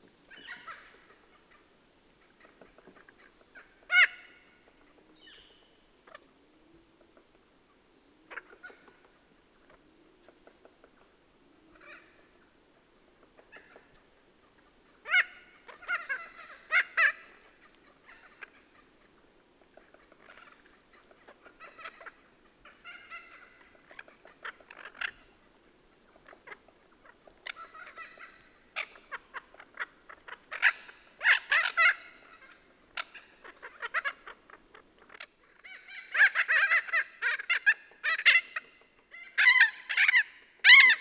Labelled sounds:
Thick-billed Parrot (Rhynchopsitta pachyrhyncha)
- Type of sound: call